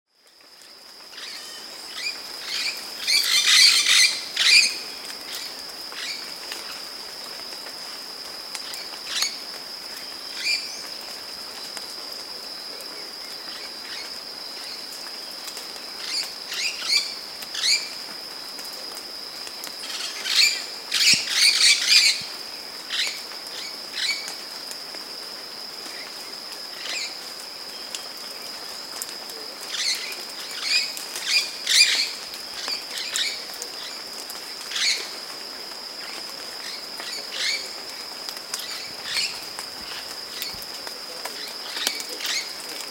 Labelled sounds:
Red-billed Parrot (Pionus sordidus)
- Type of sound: call, flight call
- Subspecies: corallinus
- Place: Gualaquiza, Morona Santiago, Ecuador
- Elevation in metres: 1600
- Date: 2014-04-17 17:30